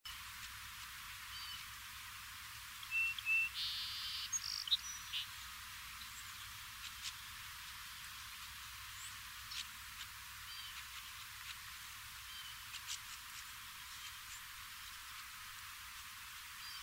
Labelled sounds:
Song Sparrow (Melospiza melodia)
- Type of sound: song
- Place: Jacobson Park, Fayette County, Kentucky, United States
- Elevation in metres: 300
- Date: 2015-03-14 09:00